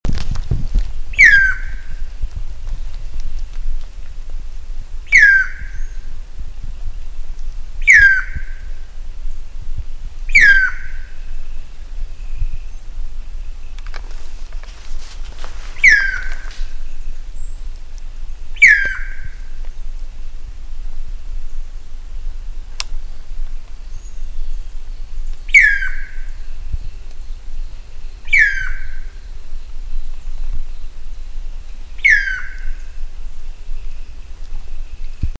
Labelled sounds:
Chestnut-crowned Antpitta (Grallaria ruficapilla)
- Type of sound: call
- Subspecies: ruficapilla
- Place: Bellavista, Tandayapa, Ecuador
- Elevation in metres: 2300
- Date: 2005-12-28 7:00